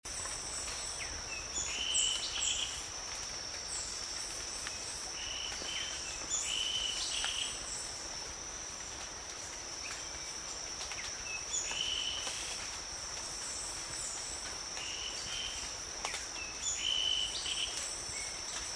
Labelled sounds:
Bronze-green Euphonia (Euphonia mesochrysa)
- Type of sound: song
- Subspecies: mesochrysa
- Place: Sector Colibrí, Cordillera del Cóndor (Zamora Chinchipe), Ecuador
- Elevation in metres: 1400
- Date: 2012-11-15 16:30